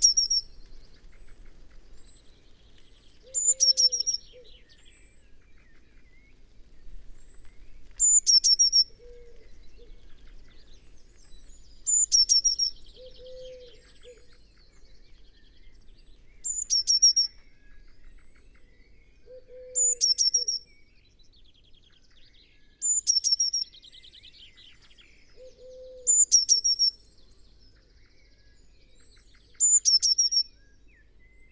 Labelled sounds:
Eurasian Blue Tit (Cyanistes caeruleus)